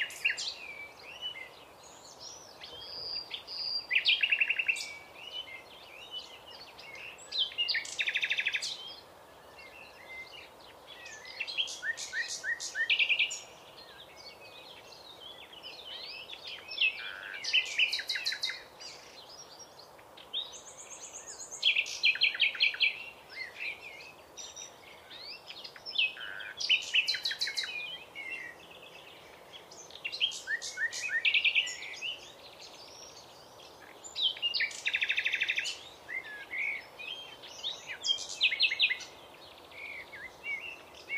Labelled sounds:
Common Nightingale (Luscinia megarhynchos)
- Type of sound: song